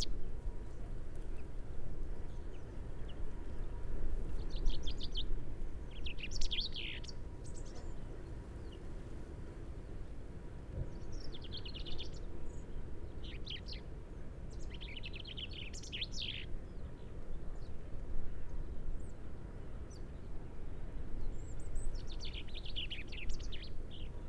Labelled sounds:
Common Chaffinch (Fringilla coelebs)